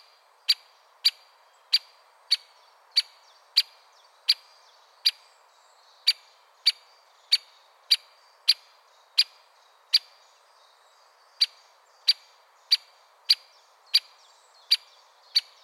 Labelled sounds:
Great Spotted Woodpecker (Dendrocopos major)
- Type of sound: call